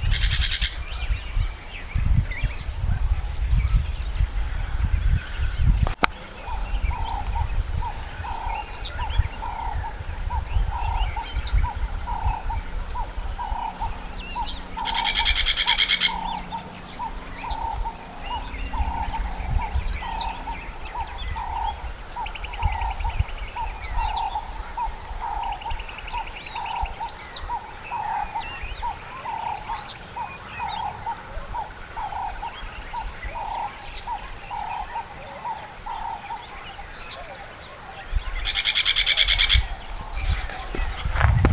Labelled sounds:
Cardinal Woodpecker (Dendropicos fuscescens)